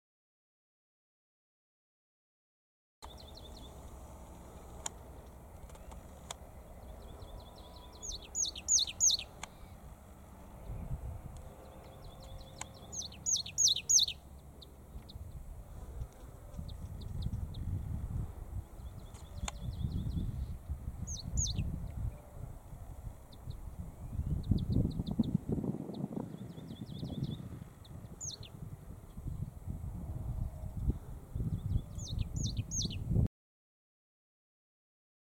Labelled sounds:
Somali Bunting (Emberiza poliopleura)
- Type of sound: song
- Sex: male
- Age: adult
- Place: Awash National Park - Geda Rangers Camp, Ethiopia
- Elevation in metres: 950
- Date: 2019-10-22 16:00